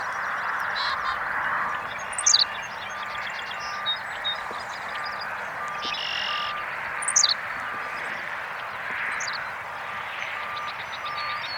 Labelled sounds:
Henslow's Sparrow (Centronyx henslowii)
- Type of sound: song
- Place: Battelle Darby Metro Park - Wetlands, United States
- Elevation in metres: 280
- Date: 2018-05-06 09:00
- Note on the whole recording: Natural vocalization from wet grass on a windy morning